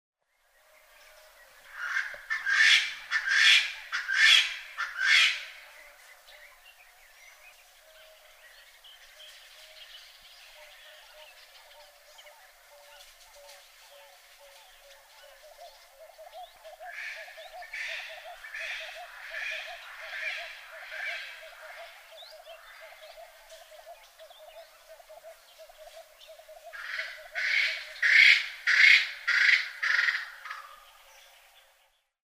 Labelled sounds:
Double-spurred Spurfowl (Pternistis bicalcaratus)
- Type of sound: song
- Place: Mole National Park, Ghana
- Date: 2022-03-17 08:00